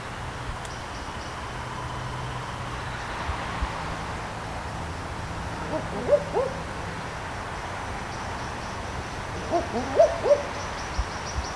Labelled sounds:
Barking Owl (Ninox connivens)